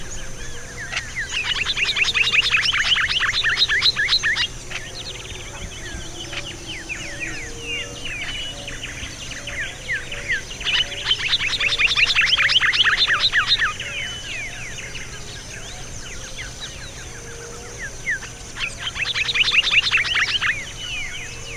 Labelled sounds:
Blue-grey Saltator (Saltator coerulescens)
- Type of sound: song
- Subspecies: azarae
- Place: Itapiranga, Amazonas, Brazil
- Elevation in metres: 10
- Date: 2016-07-02 09:30